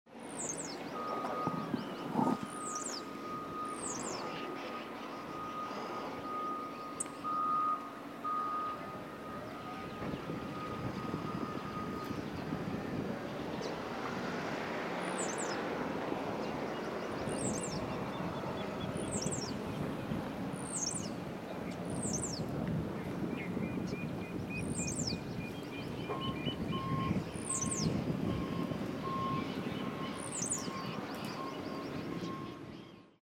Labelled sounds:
Blue-black Grassquit (Volatinia jacarina)
- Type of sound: call
- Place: Río Boquerón, Catamayo, Loja, Ecuador
- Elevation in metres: 1200
- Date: 2015-11-18 08:30